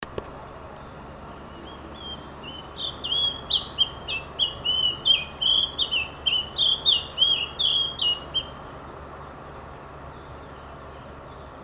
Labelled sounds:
Nilgiri Flycatcher (Eumyias albicaudatus)
- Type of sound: song
- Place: Munnar, Kerala, India
- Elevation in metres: 1500
- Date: 2015-04-09 18:30
- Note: Singing at dusk